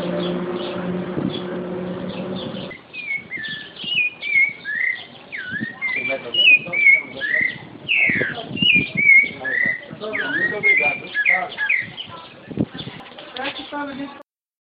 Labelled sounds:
Rufous-bellied Thrush (Turdus rufiventris)
- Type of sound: song